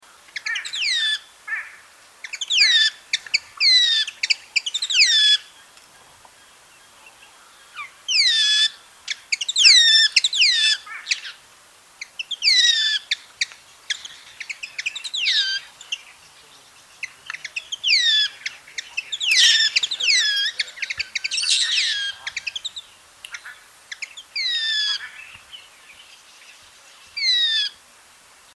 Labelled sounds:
Rufous Chatterer (Argya rubiginosa)
- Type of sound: call
- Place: Afar plains, Afar, Ethiopia
- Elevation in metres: 900
- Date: 2015-12-09